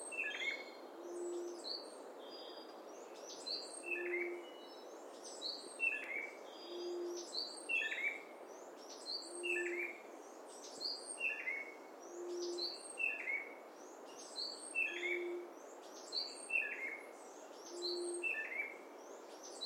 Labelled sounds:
White-throated Quail-Dove (Zentrygon frenata)
- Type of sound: song
- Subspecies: bourcieri
- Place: Mindo (near San Carlos), Cantón San Miguel de Los Bancos, Pichincha, Ecuador
- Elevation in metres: 1500
- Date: 2023-10-03 06:30